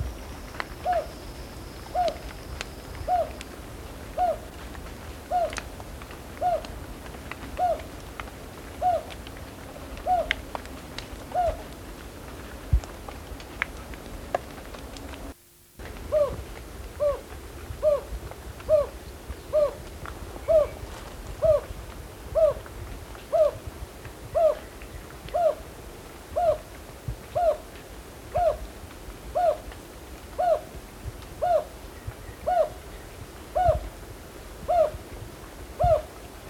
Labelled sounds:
Jocotoco Antpitta (Grallaria ridgelyi)